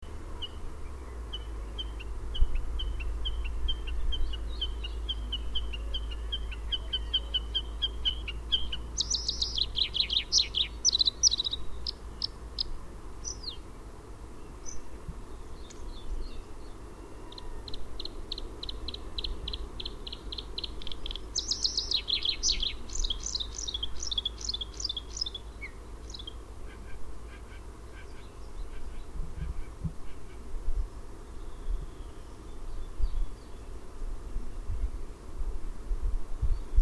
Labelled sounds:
Bluethroat (Luscinia svecica)
- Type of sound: imitation
- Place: Straumsbukta, Norway
- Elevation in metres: 50
- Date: 2008-05-10 18:00
- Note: Split in two sections, A and B (this is B). Imitates Common Snipe and Chaffinch 0:01 Common Snipe 0:09 Chaffinch 0:22 chaffinch 0:27 unknown Same bird as Xc27983 recording split in two